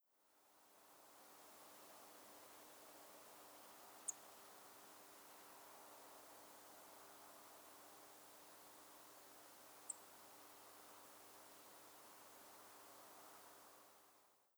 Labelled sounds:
Song Thrush (Turdus philomelos)
- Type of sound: nocturnal flight call
- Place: Tartu, Tartu City, Tartu maakond, Estonia
- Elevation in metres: 70
- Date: 2020-04-19 22:30